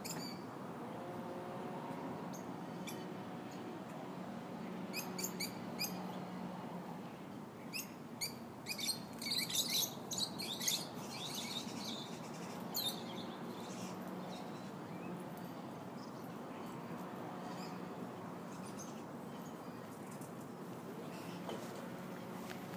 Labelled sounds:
Rosy-faced Lovebird (Agapornis roseicollis)
- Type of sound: call